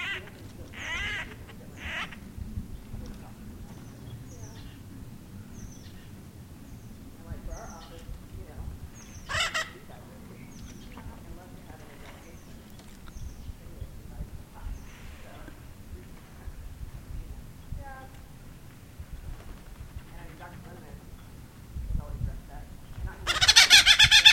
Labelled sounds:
Acorn Woodpecker (Melanerpes formicivorus)
- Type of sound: call